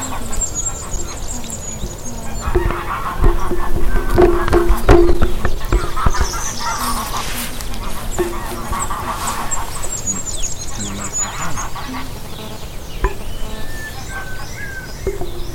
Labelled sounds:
Chestnut-crowned Antpitta (Grallaria ruficapilla)
- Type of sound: song